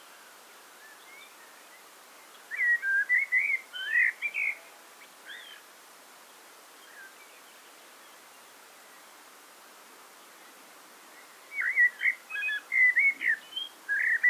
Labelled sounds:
Common Blackbird (Turdus merula)
- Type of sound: song